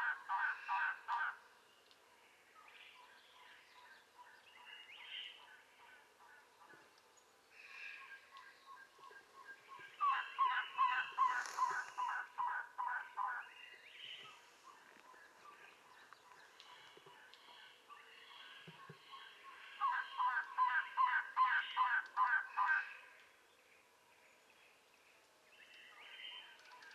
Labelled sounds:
Elegant Trogon (Trogon elegans)
- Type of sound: song